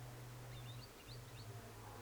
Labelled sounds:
Green Sandpiper (Tringa ochropus)
- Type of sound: nocturnal flight call
- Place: Minnertsga, Waadhoeke, Friesland, Netherlands
- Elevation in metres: 0
- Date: 2021-07-22 23:00